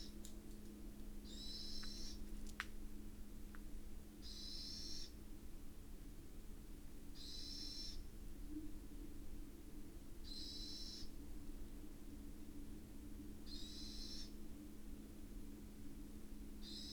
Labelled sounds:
Little Owl (Athene noctua)
- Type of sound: call